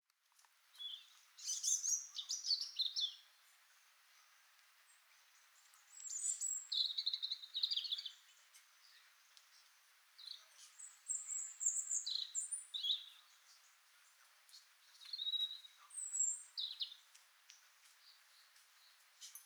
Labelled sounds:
European Robin (Erithacus rubecula)
- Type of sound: song
- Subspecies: rubecula
- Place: Mon Repos Park (near Genève), Genève, Genève, Switzerland
- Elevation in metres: 380
- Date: 2022-11-06 09:00